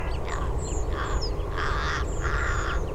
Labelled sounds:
Rook (Corvus frugilegus)
- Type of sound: flight call
- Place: Carolles, Manche, Normandie, France
- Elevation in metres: 60
- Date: 2021-10-13 11:00